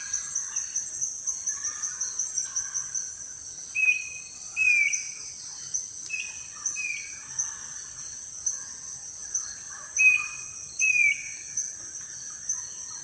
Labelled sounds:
Chestnut-backed Antbird (Poliocrania exsul)
- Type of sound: song